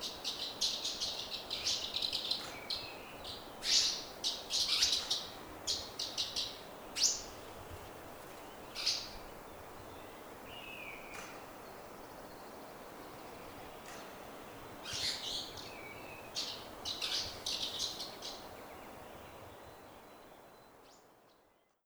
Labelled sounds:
Eurasian Crag Martin (Ptyonoprogne rupestris)
- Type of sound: call